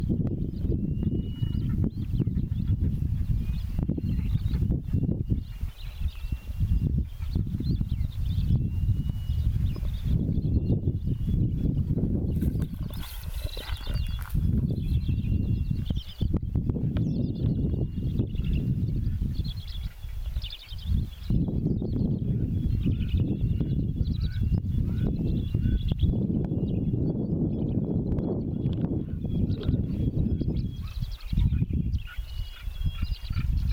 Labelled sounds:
Melodious Lark (Mirafra cheniana)
- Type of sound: call
- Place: Leeuwrand, Jagersfontein rd, Bloemfontein, Free State, South Africa
- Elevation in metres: 1400
- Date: 2019-03-16 09:30
- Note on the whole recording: Imitates several birds